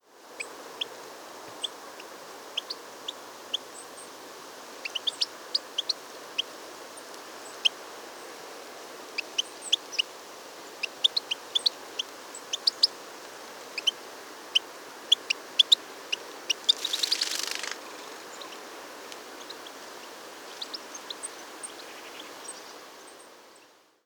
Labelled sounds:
European Goldfinch (Carduelis carduelis)
- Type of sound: call
- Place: Egmond Zuid (near Egmond-Binnen), Bergen, Noord-Holland, Netherlands
- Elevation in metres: 10
- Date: 2020-11-28 10:00